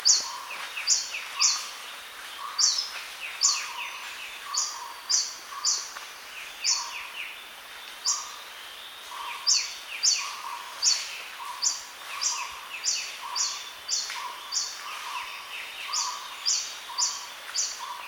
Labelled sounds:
Hume's Leaf Warbler (Phylloscopus humei)
- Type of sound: call
- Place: Doi Inthanon National Park, Km 34.5 Trail, Thailand
- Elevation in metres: 1600
- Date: 2020-01-19 08:30